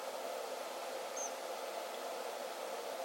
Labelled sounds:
Tree Pipit (Anthus trivialis)
- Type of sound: nocturnal flight call
- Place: Groningen, Groningen, Groningen, Netherlands
- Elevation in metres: 0
- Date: 2019-10-24 02:30